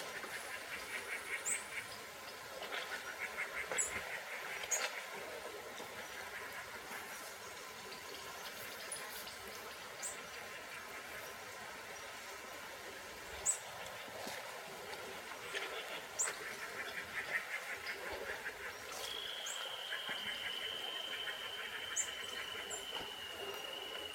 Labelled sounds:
Yellow-billed Cacique (Amblycercus holosericeus)